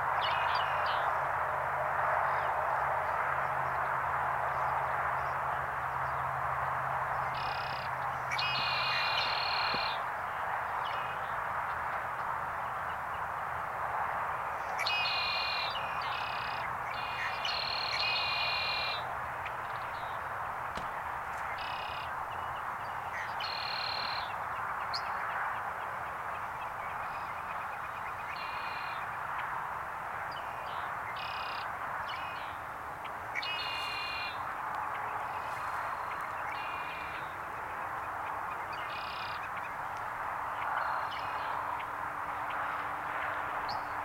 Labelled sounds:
Red-winged Blackbird (Agelaius phoeniceus)
- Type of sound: song